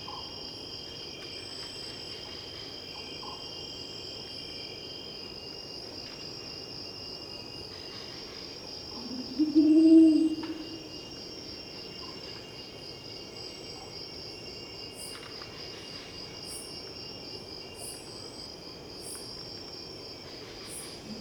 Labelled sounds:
Brown Wood Owl (Strix leptogrammica)
- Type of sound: song